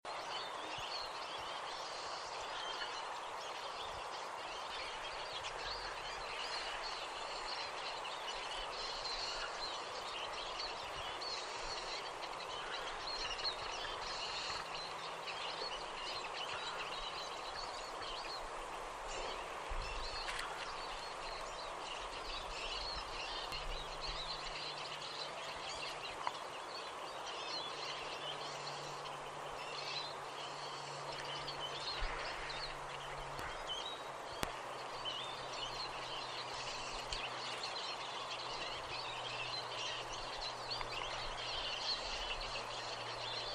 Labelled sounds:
Eurasian Siskin (Spinus spinus)
- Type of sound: song
- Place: Königstuhl Heidelberg, Germany
- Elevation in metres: 550
- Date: 2016-12-08 13:15